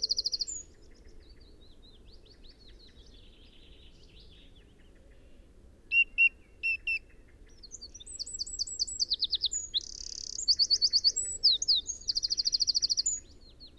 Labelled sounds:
Song Thrush (Turdus philomelos)
- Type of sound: song